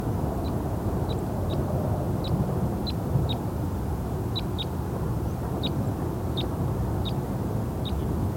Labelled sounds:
Red Crossbill (Loxia curvirostra)
- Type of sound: flight call
- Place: De Zoom - Kalmthoutse Heide (near Kalmthout), Antwerpen, Vlaanderen, Belgium
- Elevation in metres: 20
- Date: 2020-10-14 08:00